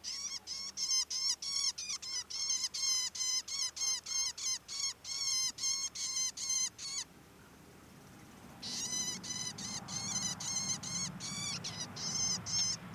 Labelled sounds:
Red-backed Shrike (Lanius collurio)